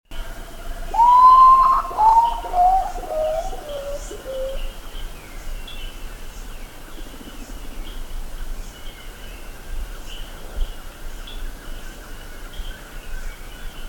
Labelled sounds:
Common Potoo (Nyctibius griseus)